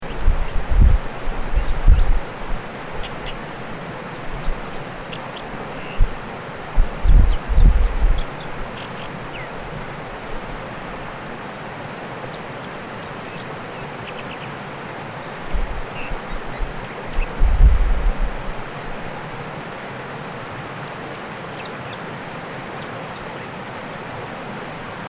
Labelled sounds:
White-throated Dipper (Cinclus cinclus)
- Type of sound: song
- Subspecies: gularis
- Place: Great Britain (near Clapham), North Yorkshire, England, United Kingdom
- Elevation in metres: 160
- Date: 2020-02-28 10:00
- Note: Song from bird on rock in river; as usual, sound of river in background